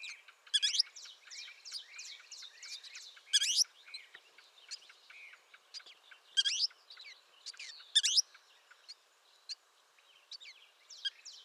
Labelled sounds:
Thick-billed Kingbird (Tyrannus crassirostris)